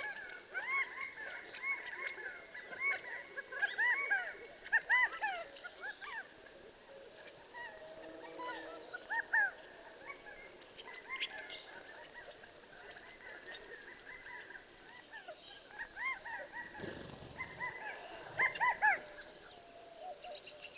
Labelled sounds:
California Quail (Callipepla californica)